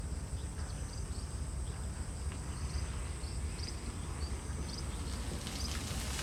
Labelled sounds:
White-rumped Munia (Lonchura striata)
- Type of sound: call
- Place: Datong Village, Meilan District, Haikou, Hainan, China
- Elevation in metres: 10
- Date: 2022-10-23 7:40